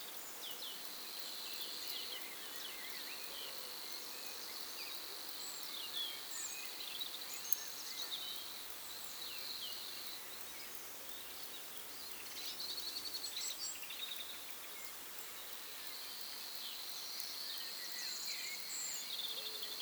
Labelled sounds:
Savi's Warbler (Locustella luscinioides)